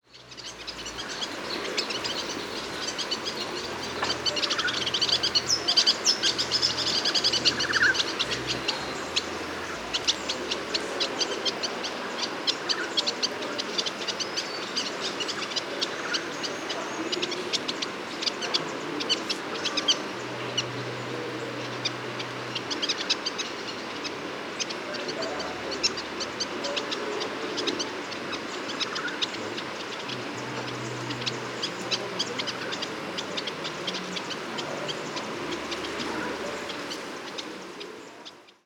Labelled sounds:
Chestnut-crested Yuhina (Staphida everetti)
- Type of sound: call
- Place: Mount Kinabalu, Sabah, Borneo, Malaysia
- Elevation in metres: 3600
- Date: 2014-01-04 13:24